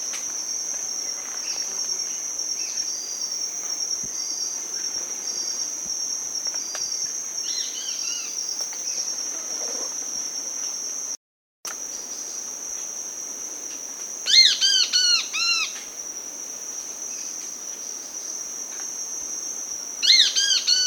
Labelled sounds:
Alagoas Antwren (Myrmotherula snowi)
- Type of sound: call
- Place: Estação Ecológica de Murici, Alagoas, Brazil
- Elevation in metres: 110
- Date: 1998-03-23 06:15
- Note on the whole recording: humid forest - 2 cuts, natural and after playback